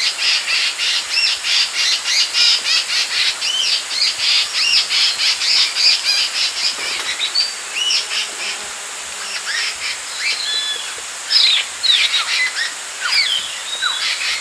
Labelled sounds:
Ashy-headed Laughingthrush (Argya cinereifrons)
- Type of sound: call